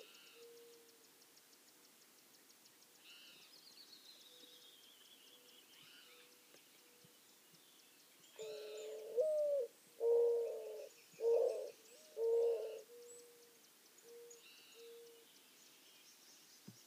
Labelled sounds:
Mourning Dove (Zenaida macroura)
- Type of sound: song